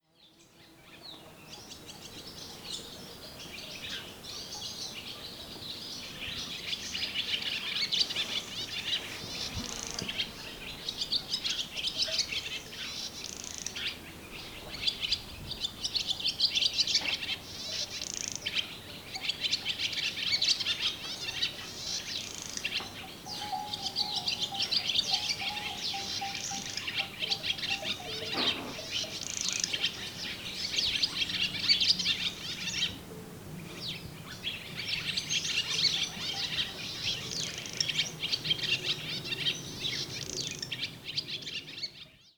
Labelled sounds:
Barn Swallow (Hirundo rustica)
- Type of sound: call
- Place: Oriente (near San Martín), Asturias, Principado de Asturias, Spain
- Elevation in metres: 380
- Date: 2018-08-11 08:00